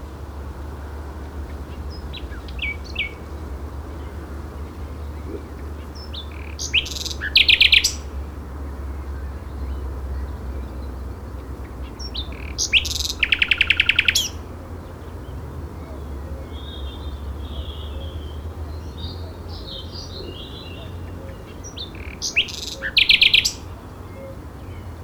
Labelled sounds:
Common Nightingale (Luscinia megarhynchos)
- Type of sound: song